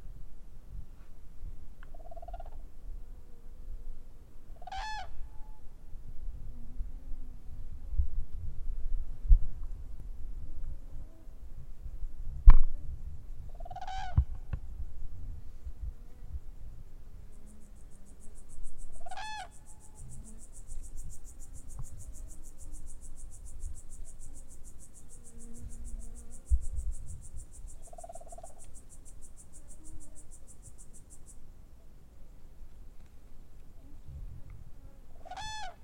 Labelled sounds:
Common Crane (Grus grus)
- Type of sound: call